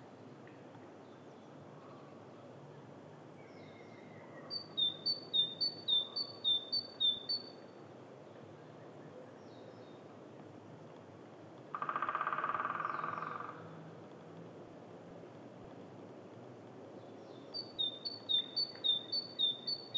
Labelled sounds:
White-backed Woodpecker (Dendrocopos leucotos)